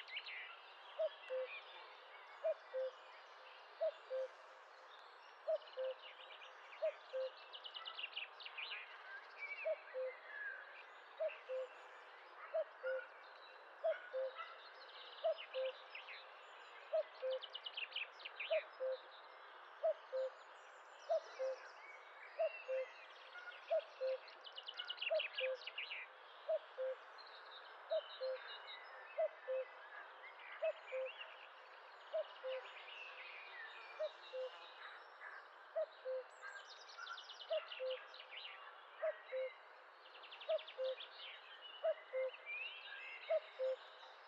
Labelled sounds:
Common Cuckoo (Cuculus canorus)
- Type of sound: song